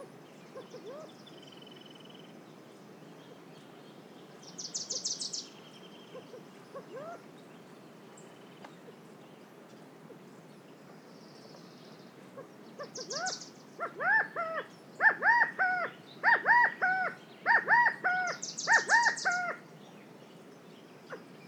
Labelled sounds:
California Quail (Callipepla californica)